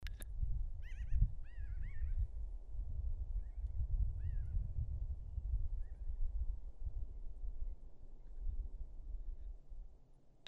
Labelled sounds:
Pinyon Jay (Gymnorhinus cyanocephalus)
- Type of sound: call
- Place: Sandy Seep Trail, Coconino County, Arizona, United States
- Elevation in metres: 2100
- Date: 2017-03-01 10:00